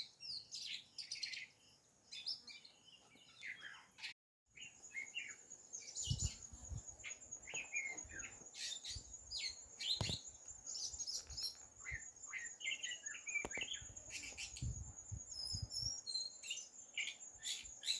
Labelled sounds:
Mocking Cliff Chat (Thamnolaea cinnamomeiventris)